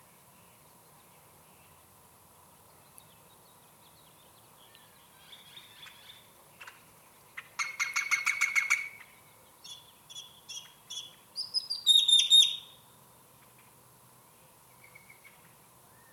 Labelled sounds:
Great-tailed Grackle (Quiscalus mexicanus)
- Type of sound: song